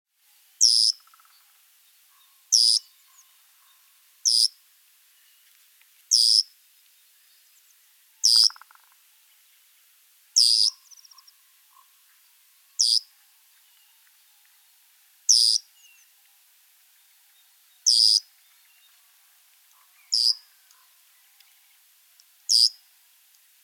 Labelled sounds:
Great Grey Shrike (Lanius excubitor)
- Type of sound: song
- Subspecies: excubitor
- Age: adult
- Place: Gmina Kampinos (near Kampinos), warszawski zachodni, mazowieckie, Poland
- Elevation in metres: 90
- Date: 2021-03-05 7:00